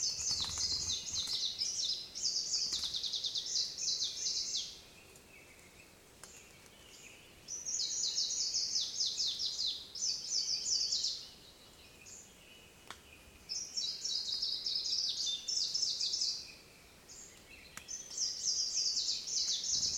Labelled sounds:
Greenish Warbler (Phylloscopus trochiloides)
- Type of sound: song